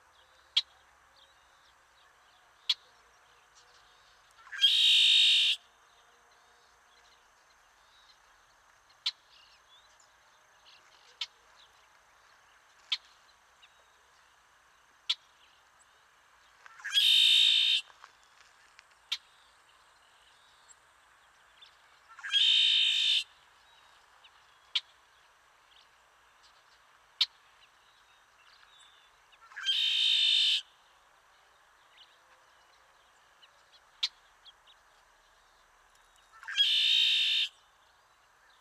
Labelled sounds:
Red-winged Blackbird (Agelaius phoeniceus)